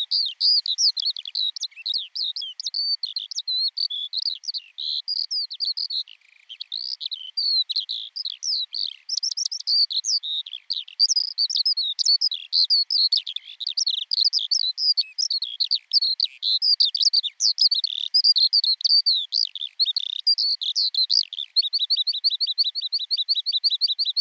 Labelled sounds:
Eurasian Skylark (Alauda arvensis)
- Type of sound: song